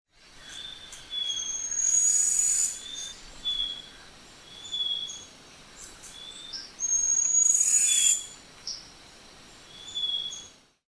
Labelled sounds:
Black-streaked Puffbird (Malacoptila fulvogularis)
- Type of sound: song
- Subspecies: fulvogularis
- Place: Wildsumaco, 5km NW Guagua Sumaco, Napo, Ecuador
- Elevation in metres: 1450
- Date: 2011-02-09 10:15